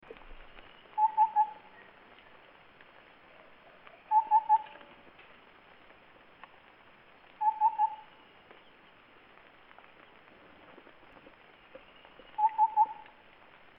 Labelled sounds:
Southern Boubou (Laniarius ferrugineus)
- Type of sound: song
- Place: Marutswa Forest, Bulwer, KwaZulu-Natal, South Africa
- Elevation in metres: 1500
- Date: 2018-12-26 06:48